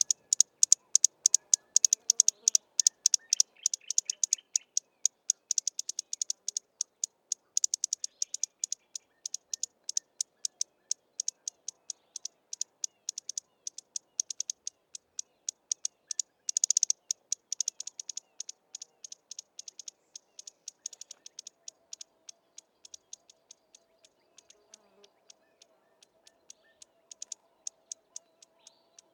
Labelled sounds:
Neddicky (Cisticola fulvicapilla)